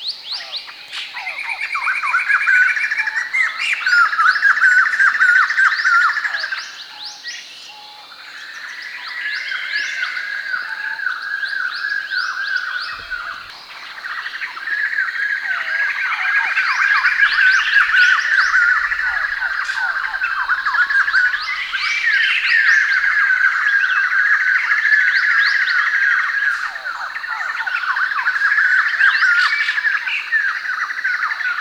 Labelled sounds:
White-crested Laughingthrush (Garrulax leucolophus)
- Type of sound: song